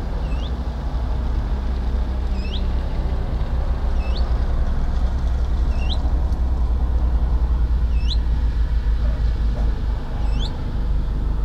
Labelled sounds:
Willow Warbler (Phylloscopus trochilus)
- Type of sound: call